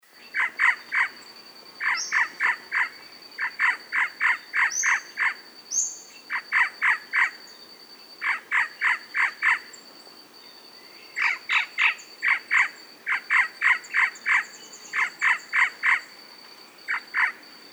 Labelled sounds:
Great Antshrike (Taraba major)
- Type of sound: call
- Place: Chapada Diamantina. Bonito, Brazil
- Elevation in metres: 1000
- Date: 1999-05-06 08:35
- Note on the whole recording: humid forest - pair - both birds calling - this is Call A in our DVD-ROM 'Birds of Brazil'